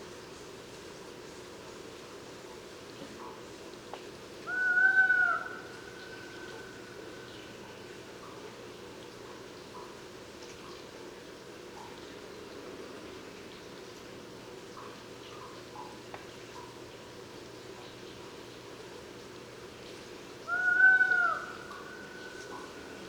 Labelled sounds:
Brown Wood Owl (Strix leptogrammica)
- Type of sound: song